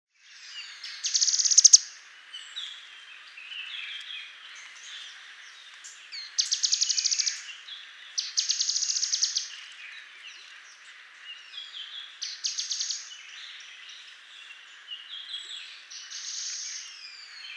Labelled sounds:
Grey-headed Canary-flycatcher (Culicicapa ceylonensis)
- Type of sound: call
- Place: Deshadan Mountain Resort, Munnar, Idukki County, Kerala, India
- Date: 2017-04-15 15:30